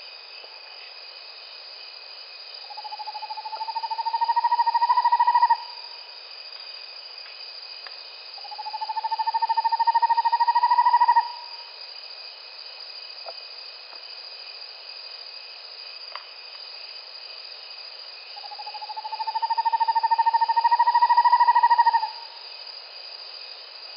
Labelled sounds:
Buff-fronted Owl (Aegolius harrisii)
- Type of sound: song